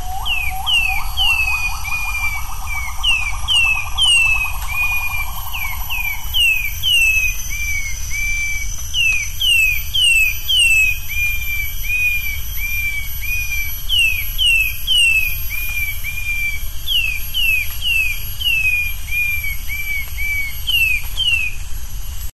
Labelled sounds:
Short-tailed Babbler (Pellorneum malaccense)
- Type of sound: song (female?)